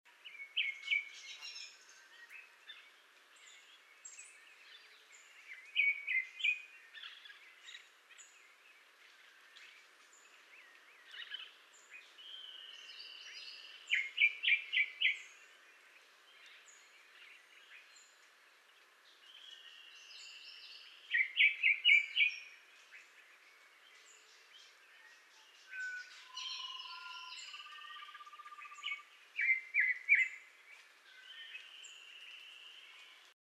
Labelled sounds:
Red-crowned Ant Tanager (Habia rubica)
- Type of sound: song
- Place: Limonar, near El Triunfo, Chiapas, Mexico
- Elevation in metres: 1100
- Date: 2015-03-28 07:48
- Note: ID help from Amy McAndrews and Jorge Montejo